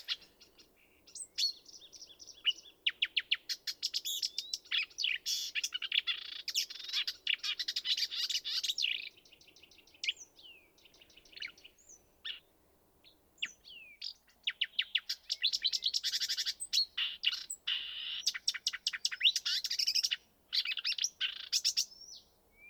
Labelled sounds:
Marsh Warbler (Acrocephalus palustris)
- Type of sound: song